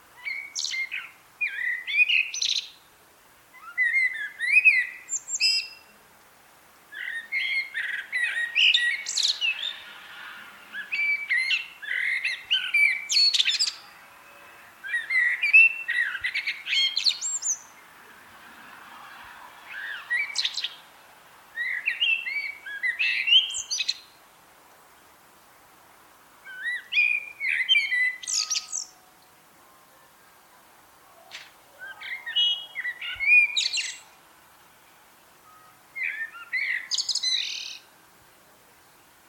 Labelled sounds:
Common Blackbird (Turdus merula)
- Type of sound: song